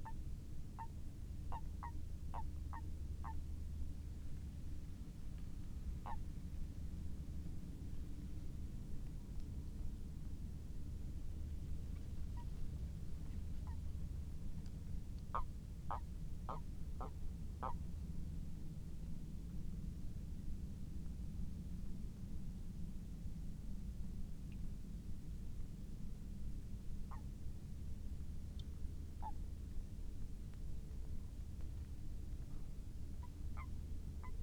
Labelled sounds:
Common Toad (Bufo bufo)
- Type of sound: advertisement call